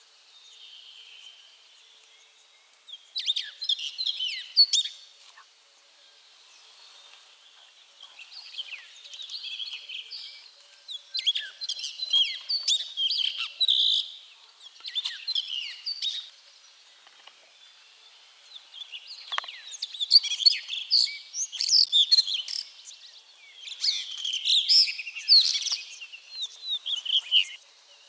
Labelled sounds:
Blue Rock Thrush (Monticola solitarius)
- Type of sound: song